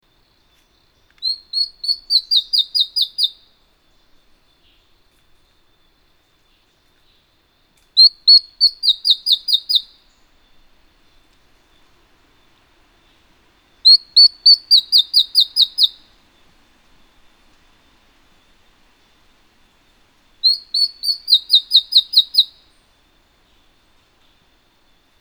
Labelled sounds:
Dull-mantled Antbird (Sipia laemosticta)
- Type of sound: song
- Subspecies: laemosticta
- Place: Las Heliconias Lodge, Volcan Tenorio, Alajuela, Costa Rica
- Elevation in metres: 800
- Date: 2011-02-22 07:15